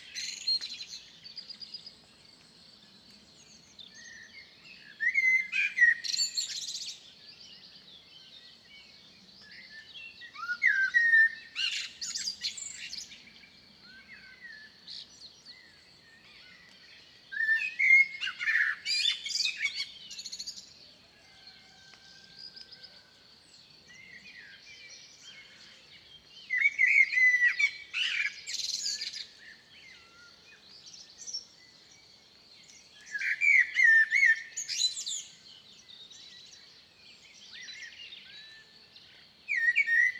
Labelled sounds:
Common Blackbird (Turdus merula)
- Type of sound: song